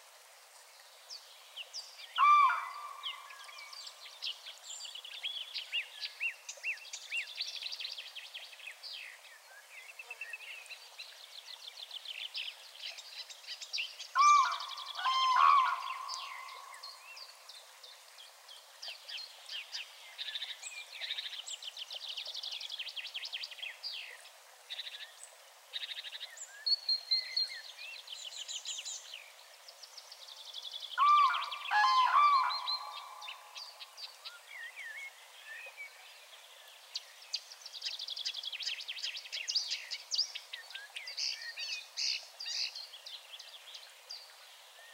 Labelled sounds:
Common Crane (Grus grus)
- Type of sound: call